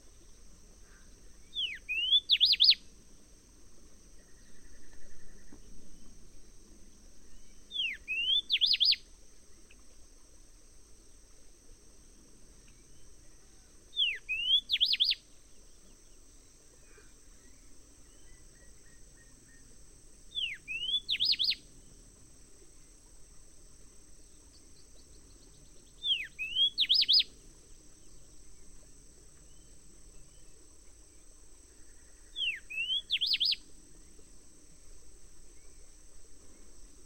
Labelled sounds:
Happy Wren (Pheugopedius felix)
- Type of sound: song
- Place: Temimilcingo, Morelos, Mexico
- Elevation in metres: 1000
- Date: 2014-06-08 08:30